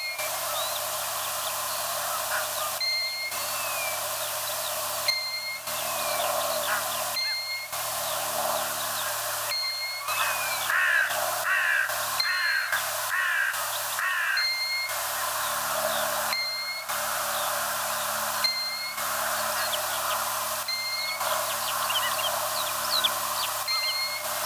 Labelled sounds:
Eurasian Skylark (Alauda arvensis)
- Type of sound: song